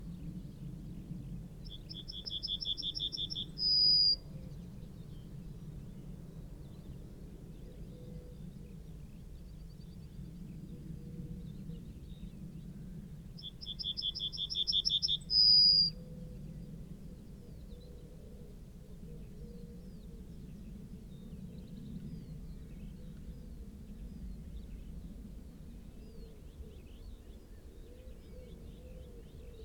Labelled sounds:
Yellowhammer (Emberiza citrinella)
- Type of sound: song
- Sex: male
- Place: Ryedale District (near Helperthorpe), North Yorkshire, England, United Kingdom
- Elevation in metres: 80
- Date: 2015-06-15 05:46